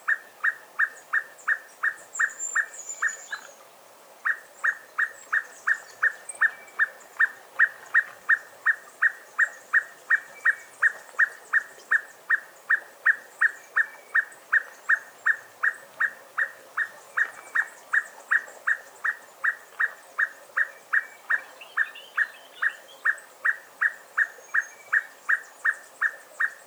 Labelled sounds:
Blackish Tapaculo (Scytalopus latrans)
- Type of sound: call